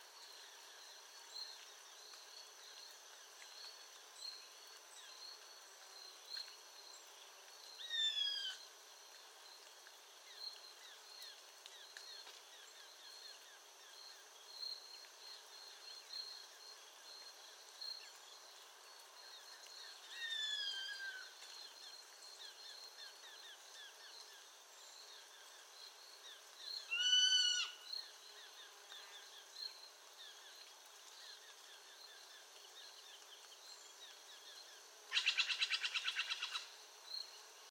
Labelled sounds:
Steller's Jay (Cyanocitta stelleri)
- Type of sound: call